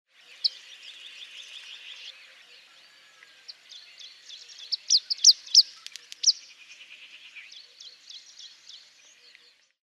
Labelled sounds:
White-bellied Minivet (Pericrocotus erythropygius)
- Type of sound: call
- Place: Mysore-Ooty Rooad, The Nilgiris County, Tamil Nadu, India
- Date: 2017-04-19 8:15
- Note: Excited call